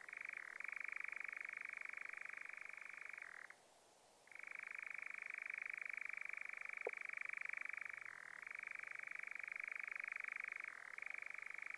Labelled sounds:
European Nightjar (Caprimulgus europaeus)
- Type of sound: song